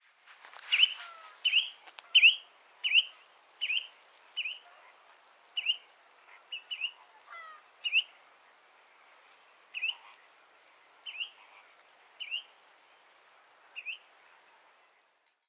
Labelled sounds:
Spotted Redshank (Tringa erythropus)
- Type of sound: call
- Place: Parco del Delta del Po, Province of Rovigo, Veneto, Italy
- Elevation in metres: 0
- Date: 2024-03-04 15:00